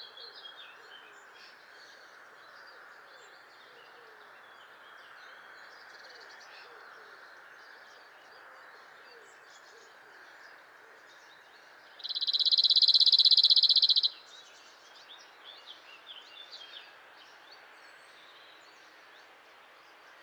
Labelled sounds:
Cirl Bunting (Emberiza cirlus)